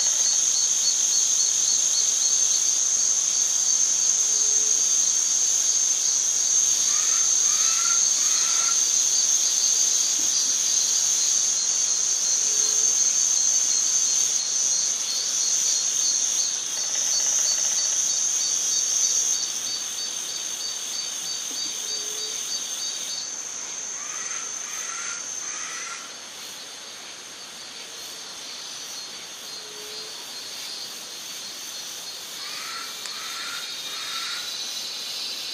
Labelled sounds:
Golden-green Woodpecker (Piculus chrysochloros)